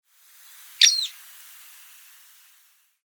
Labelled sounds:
Spectacled Tyrant (Hymenops perspicillatus)
- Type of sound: call
- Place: Quintero, V Region, Chile
- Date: 2004-01-23